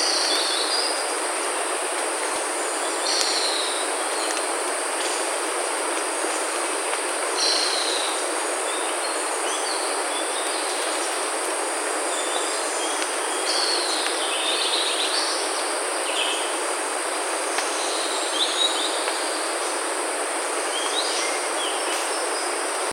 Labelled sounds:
Javan Trogon (Apalharpactes reinwardtii)
- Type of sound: call